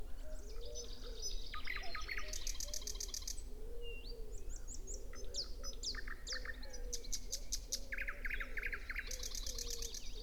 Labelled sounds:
Thrush Nightingale (Luscinia luscinia)
- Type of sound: song
- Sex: male
- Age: adult
- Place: Kristinelund, Mörbylånga Municipality, Kalmar län, Sweden
- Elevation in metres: 20
- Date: 2022-05-16 20:03